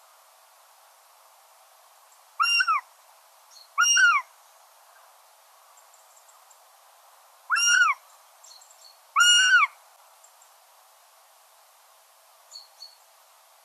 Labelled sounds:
Northern Goshawk (Accipiter gentilis)
- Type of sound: call
- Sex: female
- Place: Rīga, Industrial zone, Riga, Latvia
- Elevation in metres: 10
- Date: 2016-06-07 07:21
- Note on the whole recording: Female on the nest with one remaining young. I think it are begging calls of the female and that the male arrived nearby with a prey for her. She was watching something outside the nest. After she flies away you can also hear the usual chattering calls. Perhaps also small calls of male. I have not seen her coming back soon with prey. Recorded from webcam Goshawk (Vistu vanags), Industrial zone Riga, Latvia